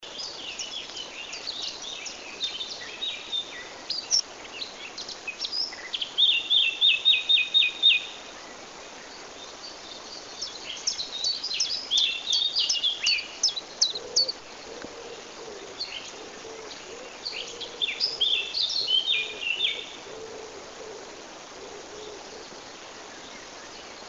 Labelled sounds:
Eurasian Blackcap (Sylvia atricapilla)
- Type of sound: song
- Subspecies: atricapilla
- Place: Domaine du Rey, Lignairolles, France
- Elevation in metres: 250
- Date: 2008-05-16
- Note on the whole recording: Light rainfall didn't help the recording